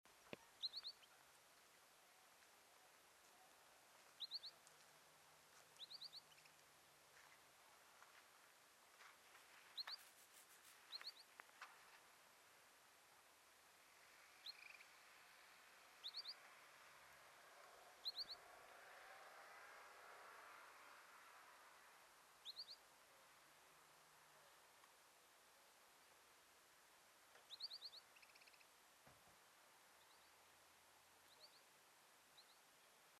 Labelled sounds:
Atlantic Canary (Serinus canaria)
- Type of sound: call
- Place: São Roque do Pico, São Roque do Pico, Azores, Portugal
- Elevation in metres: 850
- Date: 2023-08-11 13:56